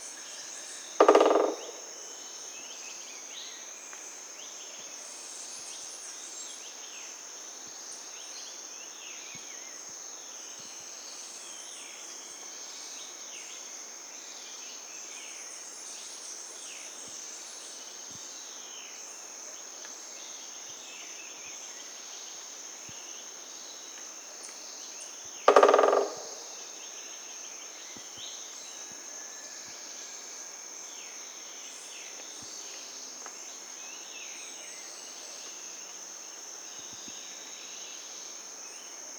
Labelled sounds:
Crimson-crested Woodpecker (Campephilus melanoleucos)
- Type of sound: drumming
- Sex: male
- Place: Rio Claro reserve, San Francisco, Antioquia, Colombia
- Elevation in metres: 320
- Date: 2018-07-14 07:30